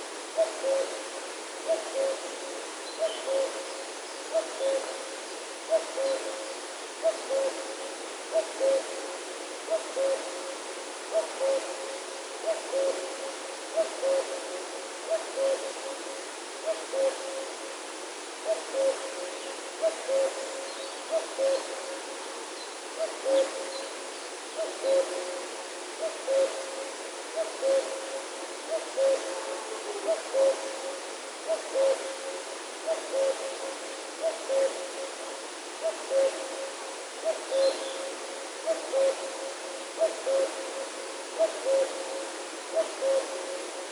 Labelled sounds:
Common Cuckoo (Cuculus canorus)
- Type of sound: song